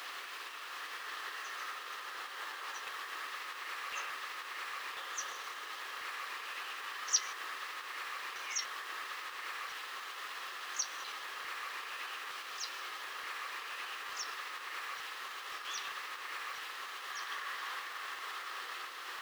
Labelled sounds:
Western Yellow Wagtail (Motacilla flava)
- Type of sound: nocturnal flight call
- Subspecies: iberiae
- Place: Plaça Vila VNG - Catalunya, Spain
- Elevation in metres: 20
- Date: 2023-03-23 02:36